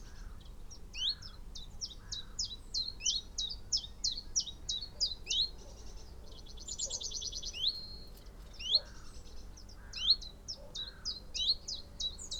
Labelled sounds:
Common Chiffchaff (Phylloscopus collybita)